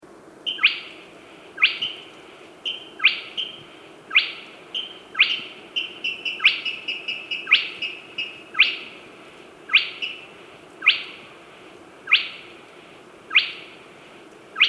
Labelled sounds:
Spotted Crake (Porzana porzana)
- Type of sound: song
- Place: Stange, Hedmark, Norway
- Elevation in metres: 150
- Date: 2019-05-19 23:40